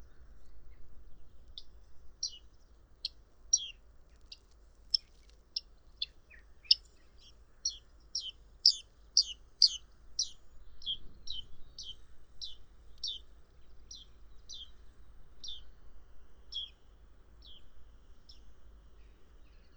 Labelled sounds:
Bearded Reedling (Panurus biarmicus)
- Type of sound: call
- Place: South Sloblands, County Wexford, Ireland
- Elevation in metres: 0
- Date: 2023-10-27 11:00
- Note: Female/imm birds observed